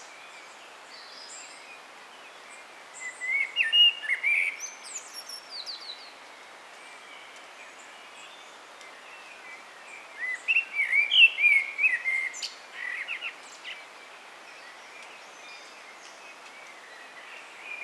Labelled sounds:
Common Blackbird (Turdus merula)
- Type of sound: song